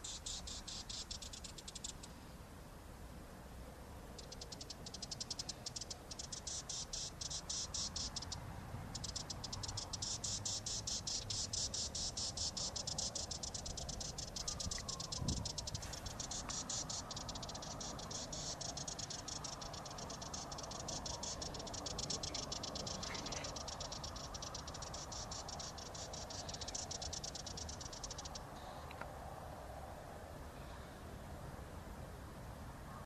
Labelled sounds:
Sardinian Warbler (Curruca melanocephala)
- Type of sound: call